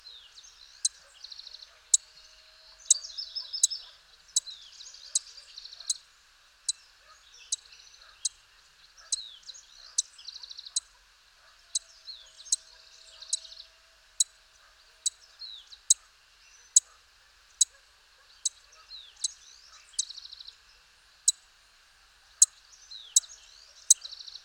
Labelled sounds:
Striped Sparrow (Oriturus superciliosus)
- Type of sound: alarm call
- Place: MX Distrito federal la Loma baja, Mexico
- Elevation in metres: 2400
- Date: 2019-03-17 08:30
- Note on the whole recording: wildtronics mono amplified TAscam Dr05 audacity normalized a -2db, aufilter a 1.5 db